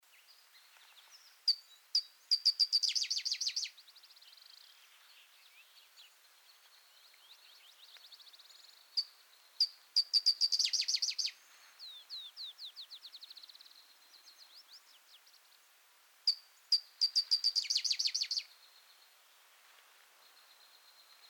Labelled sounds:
California Towhee (Melozone crissalis)
- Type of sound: song
- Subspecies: crissalis
- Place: Santa Ana River Valley, San Bernardino Mountains, United States
- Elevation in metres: 2300
- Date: 2001-06-03 09:50
- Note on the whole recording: what I call chatter song